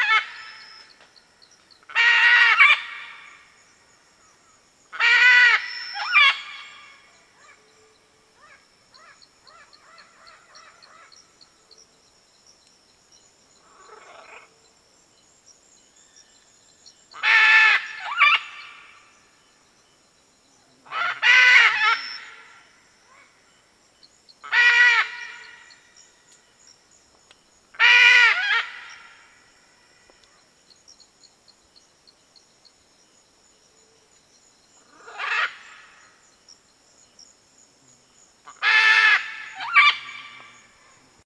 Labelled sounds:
Red-and-green Macaw (Ara chloropterus)
- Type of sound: Calls of a pair